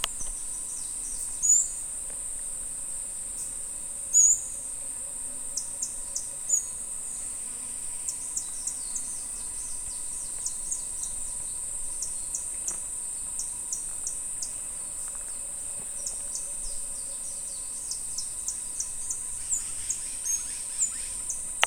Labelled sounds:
Apo Sunbird (Aethopyga boltoni)
- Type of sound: call
- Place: Lake Holon South Cotabato Mindanao, Philippines
- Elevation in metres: 1350
- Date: 2018-05-14 12:00